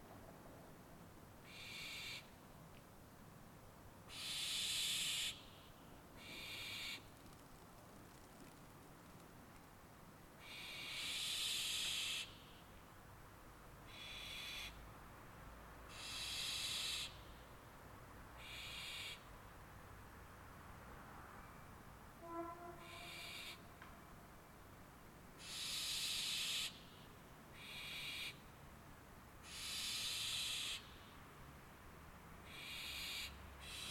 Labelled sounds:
Western Barn Owl (Tyto alba)